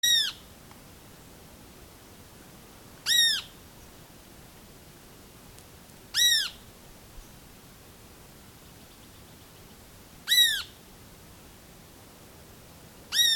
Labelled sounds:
Ocellated Tapaculo (Acropternis orthonyx)
- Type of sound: call
- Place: Cerro Plateado, Salgar, Antioquia, Colombia
- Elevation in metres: 3493
- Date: 2014-08-09 10:33